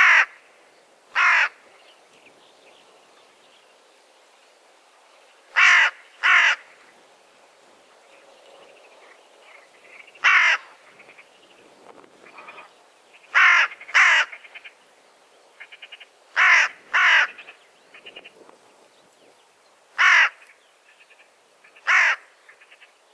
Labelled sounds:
Carrion Crow (Corvus corone)
- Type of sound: alarm call